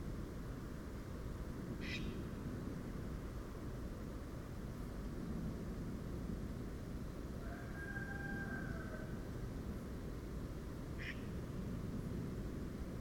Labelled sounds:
Purple Heron (Ardea purpurea)
- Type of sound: nocturnal flight call
- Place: Saint-Junien, Haute-Vienne, Nouvelle-Aquitaine, France
- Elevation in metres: 220
- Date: 2022-08-16 04:36